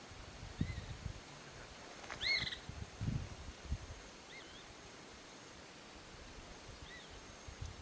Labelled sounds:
Cliff Flycatcher (Hirundinea ferruginea)
- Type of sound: song
- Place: Parque Estadual da Serra Dourada, Mossâmedes, Goiás, Brazil
- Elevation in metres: 950
- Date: 2023-12-23 11:36